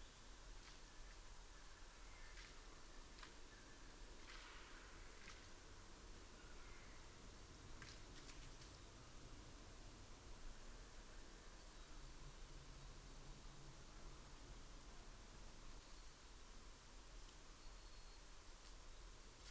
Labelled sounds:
Black Woodpecker (Dryocopus martius)
- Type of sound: song